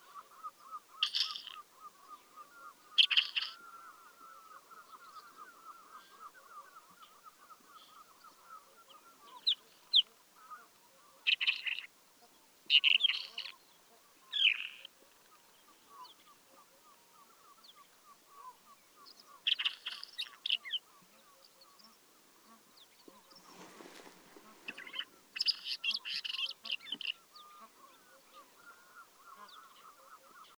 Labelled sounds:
Isabelline Wheatear (Oenanthe isabellina)
- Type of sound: song
- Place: Telmen Nuur, Mongolia
- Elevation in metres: 2170
- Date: 2013-05-28 06:02